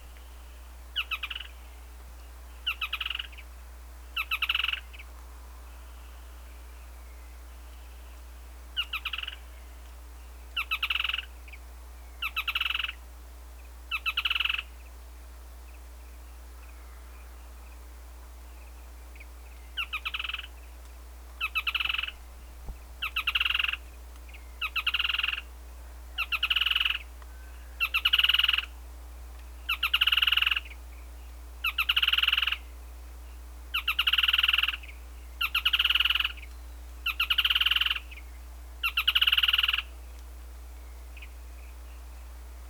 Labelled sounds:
Tschudi's Tapaculo (Scytalopus acutirostris)
- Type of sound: song